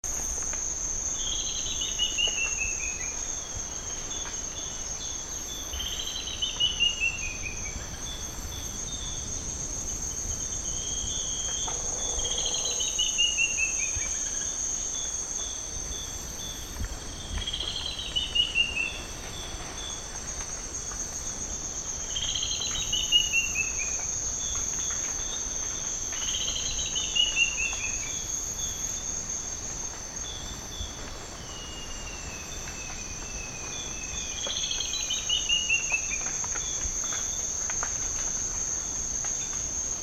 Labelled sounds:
Black-tailed Leaftosser (Sclerurus caudacutus)
- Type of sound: song
- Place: Itaituba, Para, Brazil
- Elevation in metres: 70
- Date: 2013-10-03 08:30